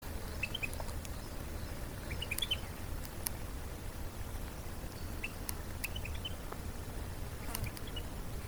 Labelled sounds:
Arabian Golden-winged Grosbeak (Rhynchostruthus percivali)
- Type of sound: call
- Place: Ayn Hamran, Dhofar, Oman
- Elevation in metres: 100
- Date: 2012-12-24 07:30
- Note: A group of seven birds were seen feeding silently in top of trees for an hour or so. When they were about to leave they started flying around from tree top to tree top (distanses up to about 50 meters) and a few of them started calling with a tone quality a tiny bit harder and louder than Goldfinch Carduelis carduelis as they sound in Sweden (where they sound quite strong for the species). Here a recording of a sitting bird, but they sounded the same way when flying around the small distanses